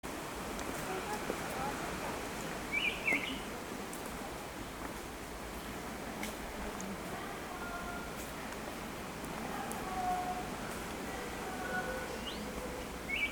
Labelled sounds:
Black-crested Bulbul (Rubigula flaviventris)
- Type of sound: song
- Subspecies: negata
- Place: Tambon Sam Roi Yot, Amphoe Sam Roi Yot, Chang Wat Prachuap Khiri Khan, Thailand
- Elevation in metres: 10
- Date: 2016-01-25 09:00